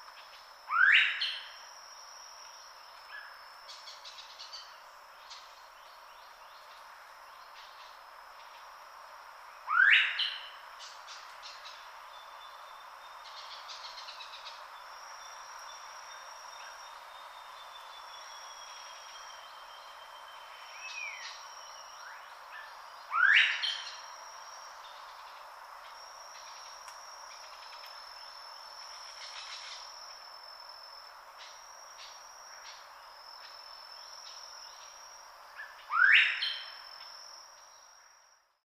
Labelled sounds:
Whistling Fruit Dove (Ptilinopus layardi)
- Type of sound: song